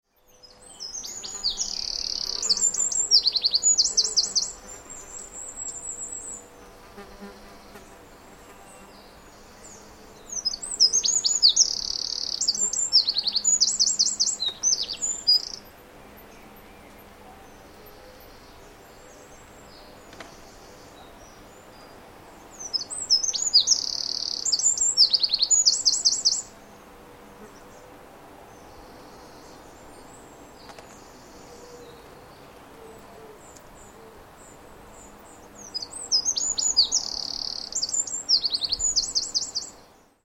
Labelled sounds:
Eurasian Wren (Troglodytes troglodytes)
- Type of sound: song
- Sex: male
- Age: adult
- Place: Castro de Gundián, Vedra, Pontevedra, Galicia, Spain
- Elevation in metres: 90
- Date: 2021-06-06 19:30